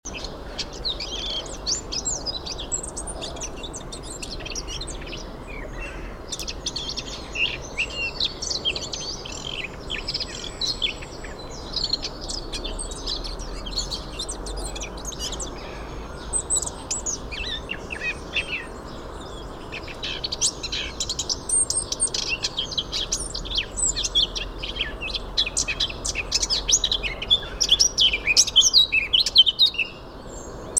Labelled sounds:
Eurasian Blackcap (Sylvia atricapilla)
- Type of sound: song
- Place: North Tyneside District (near East Holywell), Tyne and Wear, England, United Kingdom
- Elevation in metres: 40
- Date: 2016-04-17 07:30
- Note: Unmodified recording. Bird present in woodland strip (dominated by sycamore and ash) running alongside bridleway. Equipment used: Edirol R-09HR + Telinga dish and Pro 4 PIP Mono Microphone